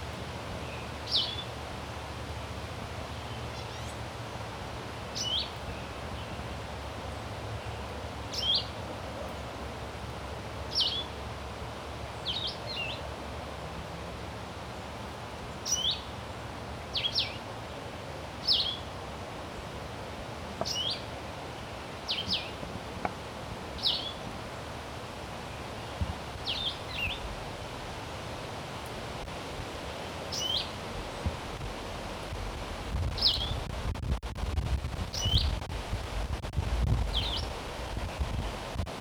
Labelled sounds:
Blue-headed Vireo (Vireo solitarius)